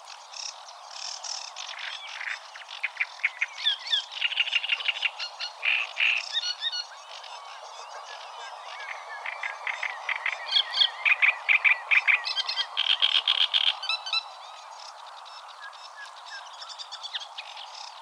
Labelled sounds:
Great Reed Warbler (Acrocephalus arundinaceus)
- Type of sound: song